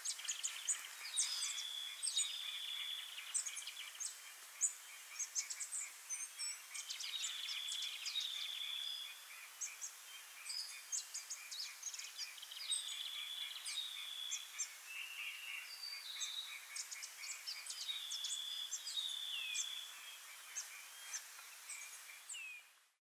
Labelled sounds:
Regal Sunbird (Cinnyris regius)